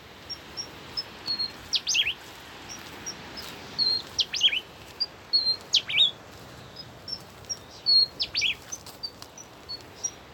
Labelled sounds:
Rufous Bristlebird (Dasyornis broadbenti)